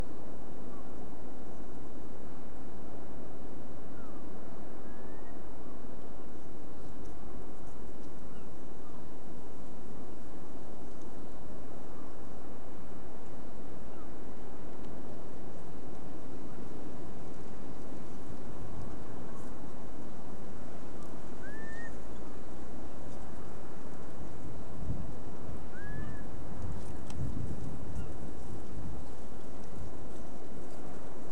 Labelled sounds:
Eurasian Curlew (Numenius arquata)
- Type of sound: nocturnal flight call
- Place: Loon-Plage, Nord, Hauts-de-France, France
- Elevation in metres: 10
- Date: 2020-02-10 03:18